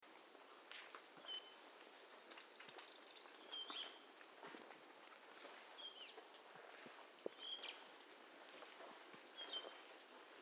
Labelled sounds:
Masked Flowerpiercer (Diglossa cyanea)
- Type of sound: song
- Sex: male
- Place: Oxapampa, Pasco Region, Peru
- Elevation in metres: 2100
- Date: 2013-09-24 13:34
- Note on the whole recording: High-pass 300Hz, volume up